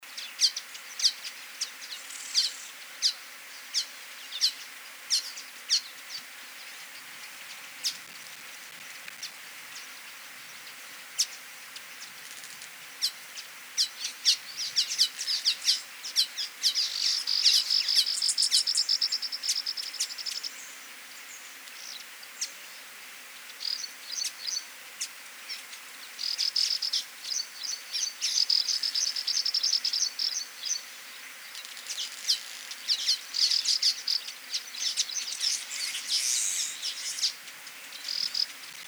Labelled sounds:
Rüppell's Weaver (Ploceus galbula)
- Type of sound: call, song
- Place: Alsawalimah, Sabya, Jazan Province, Saudi Arabia
- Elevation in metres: 40
- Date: 2021-12-05 16:03